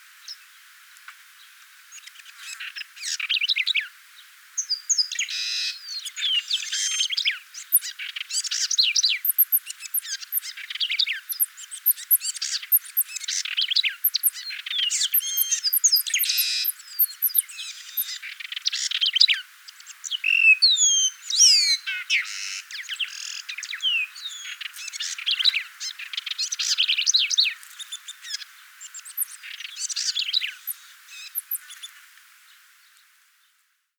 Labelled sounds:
House Wren (Troglodytes aedon)